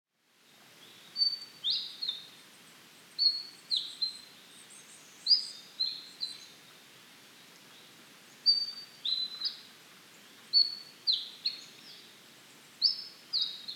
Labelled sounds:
Rufous-gorgeted Flycatcher (Ficedula strophiata)
- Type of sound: song
- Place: near Mangengoth, Helambu region, Nepal
- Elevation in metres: 3300
- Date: 2023-03-09 08:30